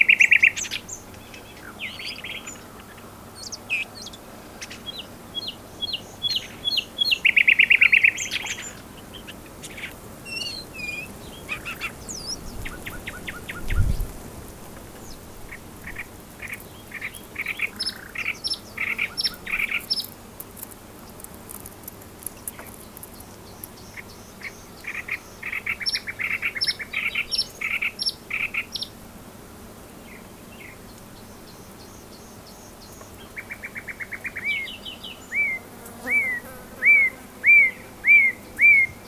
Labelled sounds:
Common Nightingale (Luscinia megarhynchos)
- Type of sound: song